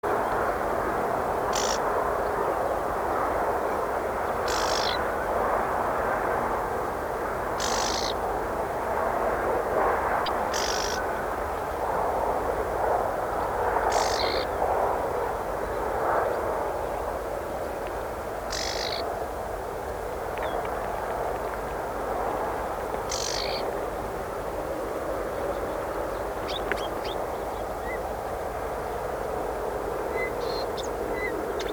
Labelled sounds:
Blyth's Reed Warbler (Acrocephalus dumetorum)
- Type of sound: alarm call
- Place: Kitab, Kitab District, Kashkadarya Province, Uzbekistan
- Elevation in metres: 650
- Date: 2014-05-11 05:30